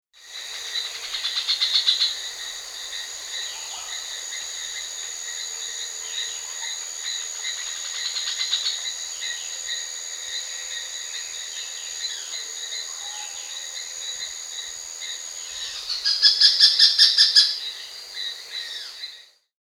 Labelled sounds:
Lesser Hornero (Furnarius minor)